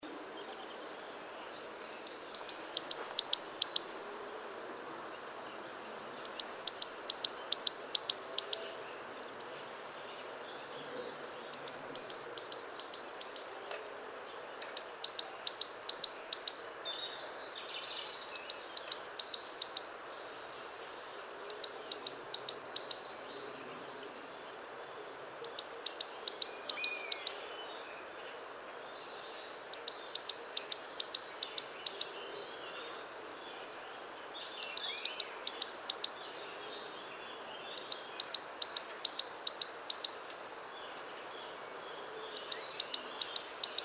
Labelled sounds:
Great Tit (Parus major)
- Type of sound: song
- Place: Baix Llobregat (near Abrera), Barcelona, Catalunya, Spain
- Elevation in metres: 60
- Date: 2019-03-31 16:00